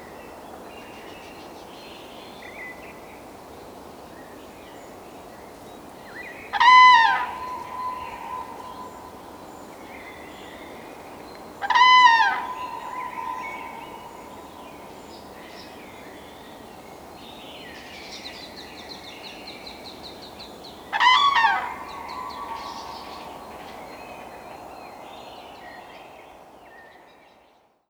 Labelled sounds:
Common Crane (Grus grus)
- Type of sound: call